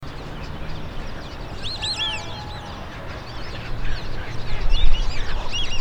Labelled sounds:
White-faced Whistling Duck (Dendrocygna viduata)
- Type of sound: call
- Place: Lac Tsarasaotra, Madagascar
- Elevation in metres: 1300
- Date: 2021-08-15 06:40